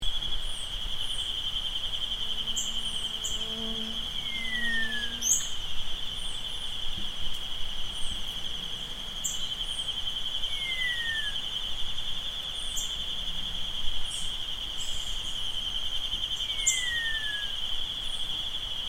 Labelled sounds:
Black-winged Saltator (Saltator atripennis)
- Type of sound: song
- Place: Andes, Heliconia, Antioquia, Colombia
- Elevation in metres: 1900
- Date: 2017-07-02 07:00
- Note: Male foraging at understory different from the individual on XC494289. In this case from a different perch. Fourth cut